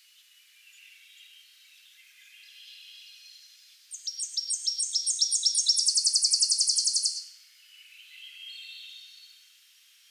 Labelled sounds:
Tennessee Warbler (Leiothlypis peregrina)
- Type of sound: song